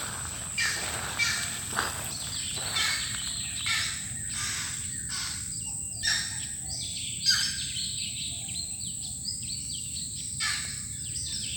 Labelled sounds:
Striated Heron (Butorides striata)
- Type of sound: alarm call
- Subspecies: stagnatilis
- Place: Leanyer, City of Darwin, Northern Territory, Australia
- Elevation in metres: 10
- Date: 2023-03-25 08:51